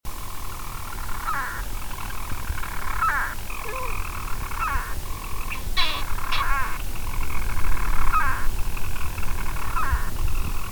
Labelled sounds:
European Storm Petrel (Hydrobates pelagicus)
- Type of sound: song
- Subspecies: pelagicus
- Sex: male
- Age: adult
- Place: Bàgh a' Bhaile, Hiort, Na h-Eileanan an Iar, Scotland, United Kingdom
- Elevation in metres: 40
- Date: 2015-06-17 23:59
- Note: Male purring song and chatter calls from unknown sex